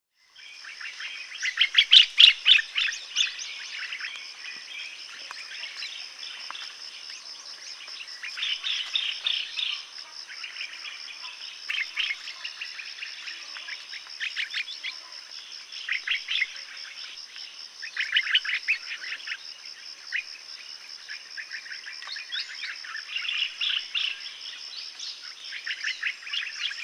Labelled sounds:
Asian Red-eyed Bulbul (Pycnonotus brunneus)
- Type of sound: call
- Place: Danum Valley, Sabah, Borneo, Malaysia
- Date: 2017-02-17 06:30